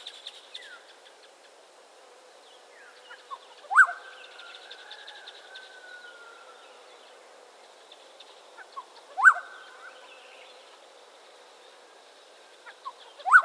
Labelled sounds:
Black-headed Oriole (Oriolus larvatus)
- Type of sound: song